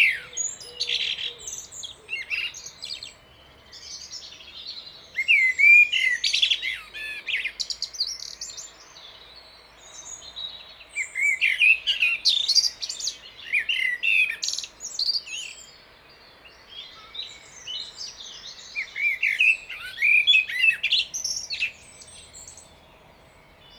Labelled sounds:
Common Blackbird (Turdus merula)